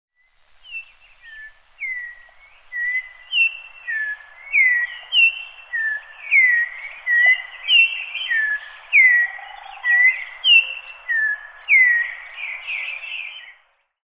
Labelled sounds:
Yellow-backed Oriole (Icterus chrysater)
- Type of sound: song
- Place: Tucupido Dam, Portuguesa, Venezuela
- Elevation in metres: 200
- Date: 1996-12-15 07:00
- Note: ID certainty 100%. (Archiv. tape 47 side B track 33 seq. A)